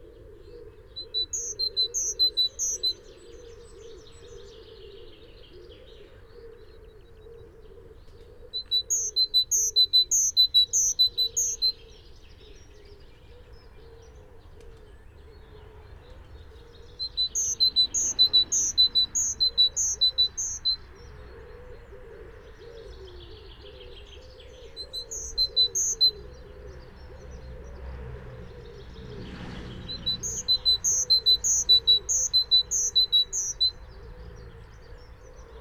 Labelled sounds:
Great Tit (Parus major)